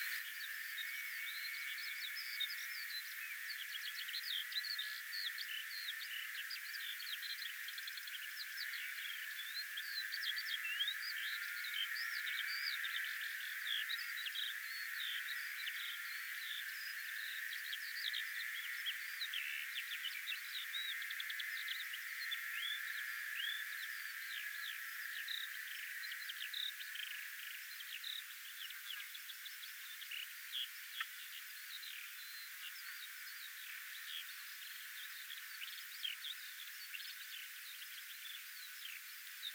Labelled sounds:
Eurasian Skylark (Alauda arvensis)
- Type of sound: flight call
- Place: Augsburg, Siebenbrunn, Siebenbrunner Wiese, Germany
- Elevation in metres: 500
- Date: 2016-07-07 09:00